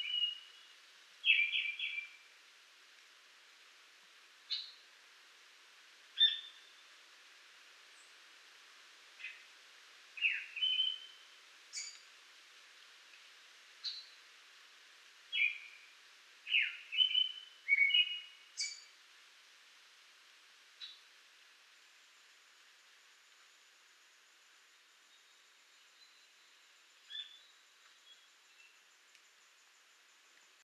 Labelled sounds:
Black Thrush (Turdus infuscatus)
- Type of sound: song